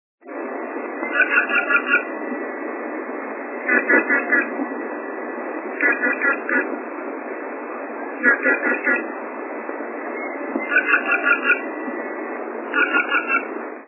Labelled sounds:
Green Jay (Cyanocorax luxuosus)
- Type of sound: song
- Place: Celestun, Yucatan, Mexico